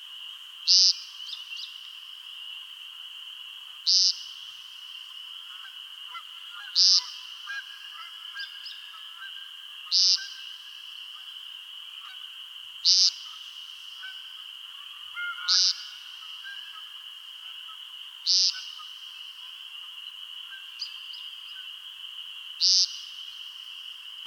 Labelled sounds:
American Woodcock (Scolopax minor)
- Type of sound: song